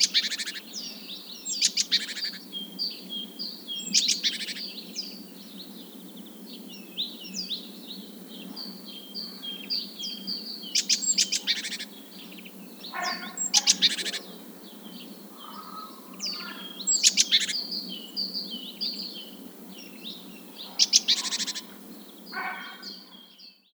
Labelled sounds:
Great Tit (Parus major)
- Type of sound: call